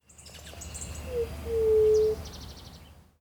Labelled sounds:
White-tipped Dove (Leptotila verreauxi)
- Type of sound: song
- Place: Florida, Santa Cruz, Bolivia
- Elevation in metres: 1400
- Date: 2015-08-26 11:00